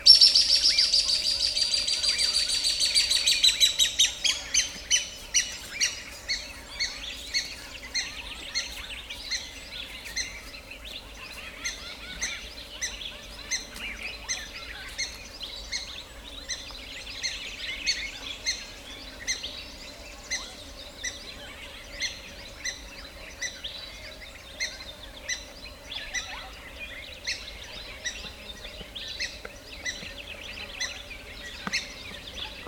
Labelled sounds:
Crowned Hornbill (Lophoceros alboterminatus)
- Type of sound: call
- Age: adult
- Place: Tembe Elephant Park, South Africa
- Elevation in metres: 60
- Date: 2022-09-10 06:30
- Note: Call extracted from a 1.5-hour soundscape where the recorder was left in a patch of woodland a short distance from the camp and left to run while we were out on a game drive. Habitat type closed woodland